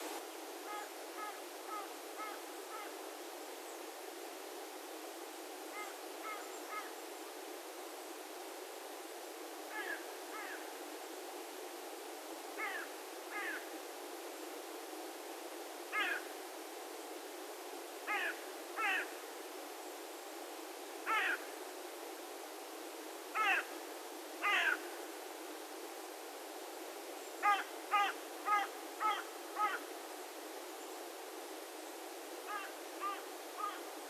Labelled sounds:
Carrion Crow (Corvus corone)
- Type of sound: call
- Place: Siebentischwald, Augsburg, Bavarian Swabia, Bavaria (rew-SÜD-nord-2tan), Germany
- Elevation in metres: 500
- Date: 2016-03-07 12:30